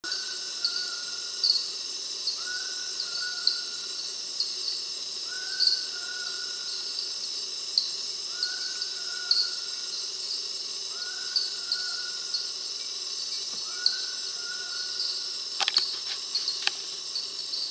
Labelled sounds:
Laughing Falcon (Herpetotheres cachinnans)
- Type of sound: call, song
- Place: Recope Road, Manzanillo, Limon, Costa Rica
- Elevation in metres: 30
- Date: 2016-12-22 20:36
- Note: Vocalization heard at night from road going through Caribbean lowland forest. The source of the vocalization was never seen. Mystery solved